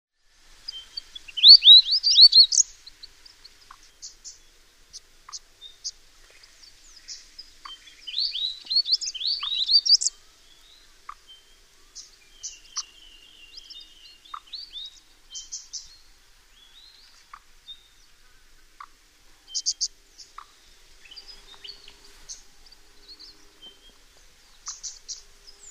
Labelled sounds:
Weebill (Smicrornis brevirostris)
- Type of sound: call
- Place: Patchewollock Bushland Reserve, Victoria, Australia
- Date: 2023-10-18 08:00